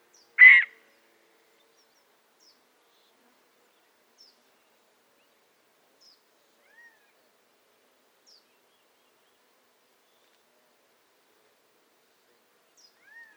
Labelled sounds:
Scaled Quail (Callipepla squamata)